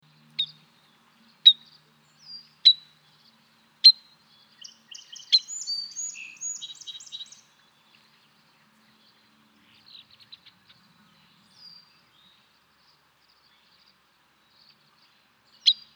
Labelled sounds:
Spotted Sandpiper (Actitis macularius)
- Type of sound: call
- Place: Lancy Brook Wetlands Brookline / Mason, Hillsborough County, New Hampshire, United States
- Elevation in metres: 110
- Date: 2020-06-26 15:30